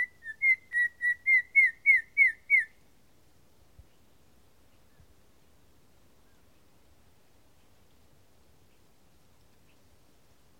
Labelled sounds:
White-browed Antpitta (Hylopezus ochroleucus)
- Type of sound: song